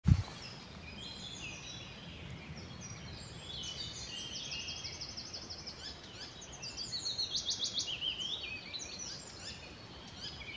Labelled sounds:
Icterine Warbler (Hippolais icterina)
- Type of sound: song
- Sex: male
- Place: Pinneströmmen--nedre delen, Nyköping Municipality, Södermanland County, Sweden
- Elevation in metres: 10
- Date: 2023-05-12 08:45